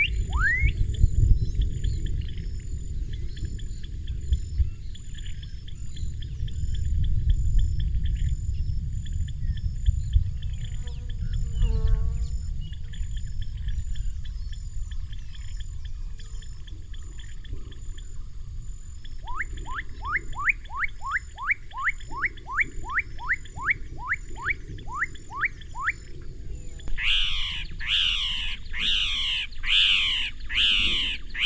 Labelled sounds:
Black-capped Donacobius (Donacobius atricapilla)